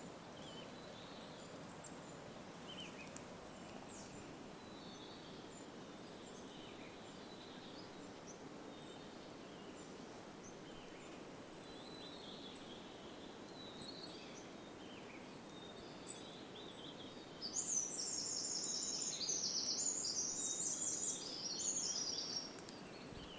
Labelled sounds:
Ferruginous Flycatcher (Muscicapa ferruginea)
- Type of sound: call